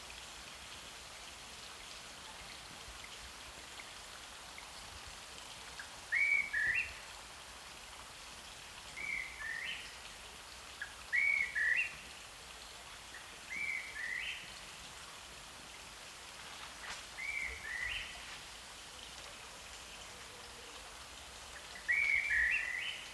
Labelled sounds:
Dusky Nightjar (Antrostomus saturatus)
- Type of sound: song